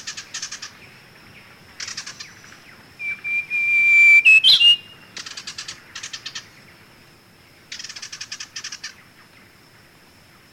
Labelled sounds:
Shade Bush Warbler (Horornis parens)